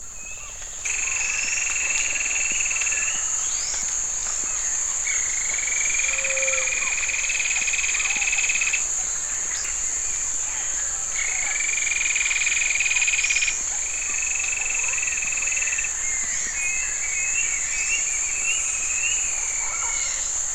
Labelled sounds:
Guianan Streaked Antwren (Myrmotherula surinamensis)
- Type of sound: song
- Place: Lower Rio Caura area, Bolivar, Venezuela
- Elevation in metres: 50
- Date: 1997-03-26 17:00
- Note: ID certainty 100%. (Archiv. tape 55 side B track 8 seq. C)